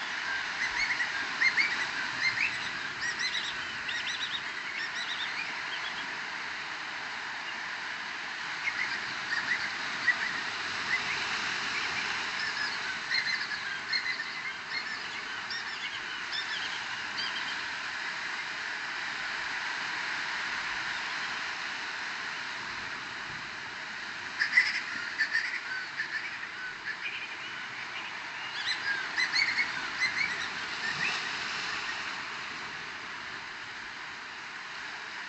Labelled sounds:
Barolo Shearwater (Puffinus baroli)